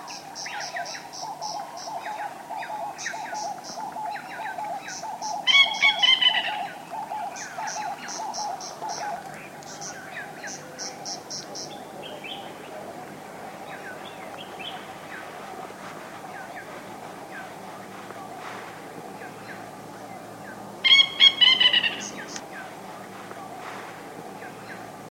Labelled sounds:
White-throated Francolin (Campocolinus albogularis)
- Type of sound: song